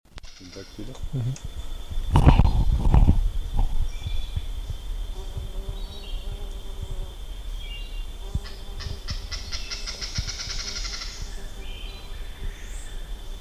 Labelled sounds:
Lineated Foliage-gleaner (Syndactyla subalaris)
- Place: PNN Alto Guanentá, Reserva Cachalú, Colombia
- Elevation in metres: 1980
- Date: 2001-06-22